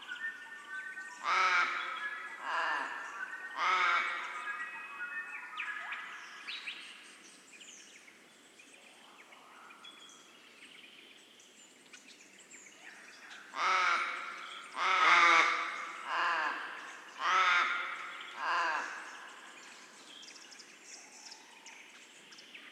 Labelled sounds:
Forest Raven (Corvus tasmanicus)
- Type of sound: call